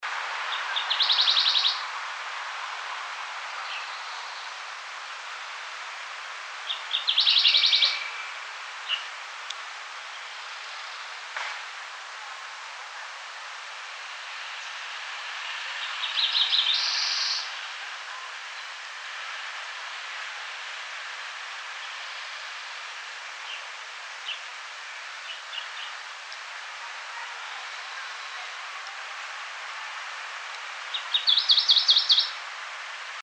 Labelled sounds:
Grey-crowned Warbler (Phylloscopus tephrocephalus)
- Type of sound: song
- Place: Qipanshang National Forest Park, Kunming Shi, Yunnan Sheng, China
- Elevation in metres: 2400
- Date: 2002-06-23 08:09